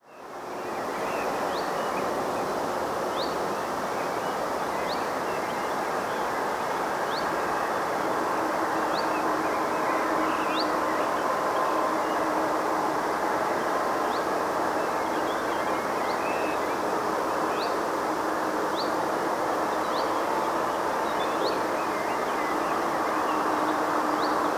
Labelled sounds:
Common Chiffchaff (Phylloscopus collybita)
- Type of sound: nocturnal flight call
- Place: Tarnos, Landes, Nouvelle-Aquitaine, France
- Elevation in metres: 40
- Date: 2021-03-03 05:24